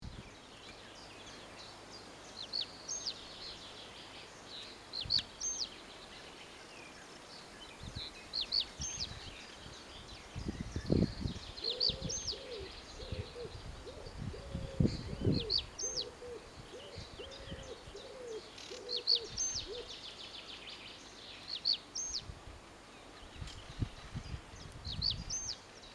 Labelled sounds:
Common Reed Bunting (Emberiza schoeniclus)
- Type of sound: song
- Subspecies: ukrainae
- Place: Toky, Pidvolochys'kyi district, Ternopil's'ka oblast, Ukraine
- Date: 2017-05-28 12:14